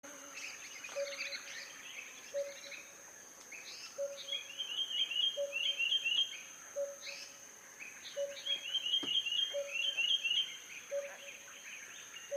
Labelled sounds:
Rufous-vented Paradise Flycatcher (Terpsiphone rufocinerea)
- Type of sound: song
- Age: adult
- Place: Quitende, Quitexe, Uíge Province, Angola
- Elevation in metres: 650
- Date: 2019-09-27 09:30
- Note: unaltered recording in selectively logged primary rainforest, lower strata